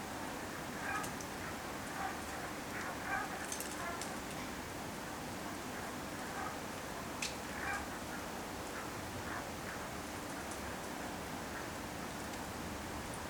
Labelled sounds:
Brant Goose (Branta bernicla)
- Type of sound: nocturnal flight call
- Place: Dunkerque, Nord, Hauts-de-France, France
- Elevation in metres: 10
- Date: 2020-11-04 23:14